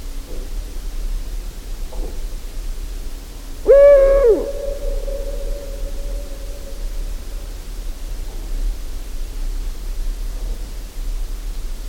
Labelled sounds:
Eurasian Eagle-Owl (Bubo bubo)